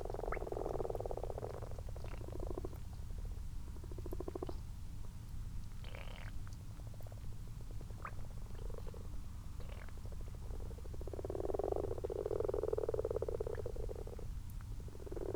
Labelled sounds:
Common Frog (Rana temporaria)
- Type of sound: advertisement call